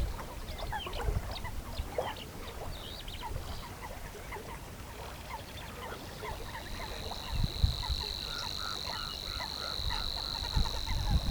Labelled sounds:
Savi's Warbler (Locustella luscinioides)
- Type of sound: song